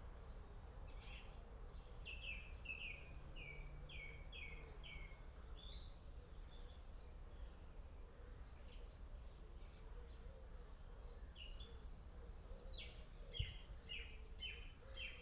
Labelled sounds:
Dunnock (Prunella modularis)